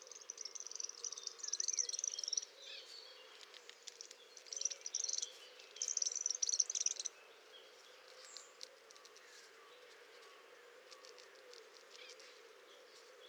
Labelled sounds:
Common Grasshopper Warbler (Locustella naevia)